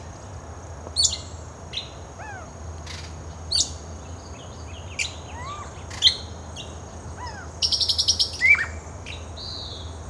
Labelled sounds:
Blue Mockingbird (Melanotis caerulescens)
- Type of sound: alarm call
- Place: Parque Estatal Cerro Punhuato, Mexico
- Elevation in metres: 2200
- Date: 2012-07-08 12:00
- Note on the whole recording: Oak forest/Pine plantation. In response to my presence near the nest